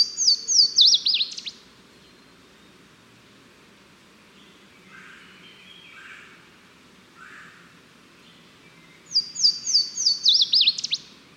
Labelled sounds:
Louisiana Waterthrush (Parkesia motacilla)
- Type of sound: song